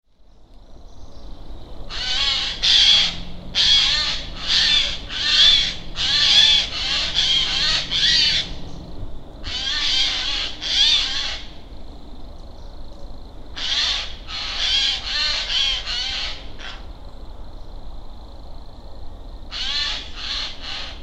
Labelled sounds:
Eurasian Jay (Garrulus glandarius)
- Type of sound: alarm call, call
- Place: Xinzo, Brión, A Coruña, Galicia, Spain
- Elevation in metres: 100
- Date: 2022-09-28 18:30
- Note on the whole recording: A couple at the top of a oak tree